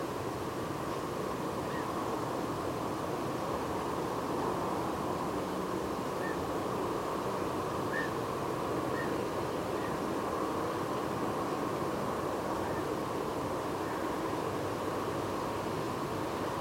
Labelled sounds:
Black-headed Gull (Chroicocephalus ridibundus)
- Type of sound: call, flight call, nocturnal flight call
- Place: Great Britain (near Meppershall), Central Bedfordshire, England, United Kingdom
- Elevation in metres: 70
- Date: 2020-10-13 22:14
- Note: Recorder runs all night in garden. Very faint and headphones required for this one. Audacity Noise Reduction and +10dB gain applied - also 300Hz low-cut filter set on recorder. Black-headed Gull?